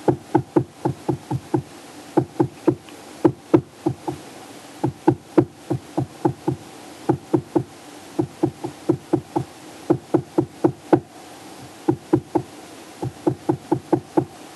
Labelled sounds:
Black Woodpecker (Dryocopus martius)
- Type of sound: drumming